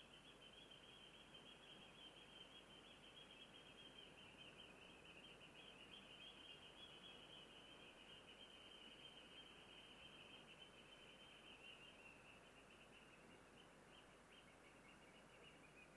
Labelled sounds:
Eurasian Oystercatcher (Haematopus ostralegus)
- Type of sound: call